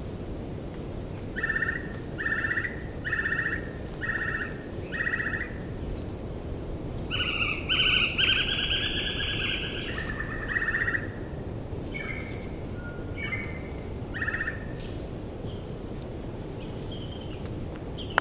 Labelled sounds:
Greater Racket-tailed Drongo (Dicrurus paradiseus)
- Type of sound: call